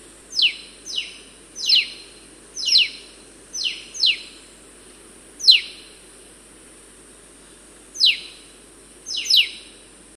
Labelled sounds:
Andaman Drongo (Dicrurus andamanensis)
- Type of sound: alarm calls?